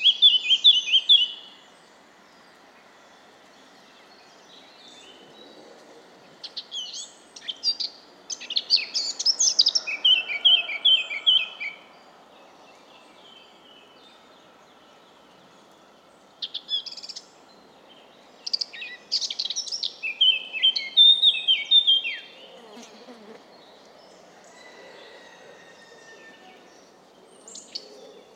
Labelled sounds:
Eurasian Blackcap (Sylvia atricapilla)
- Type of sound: song